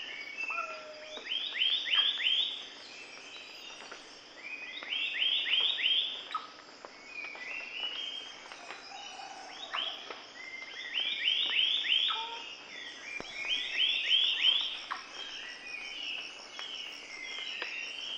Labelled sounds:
White-necked Myna (Streptocitta albicollis)
- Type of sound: call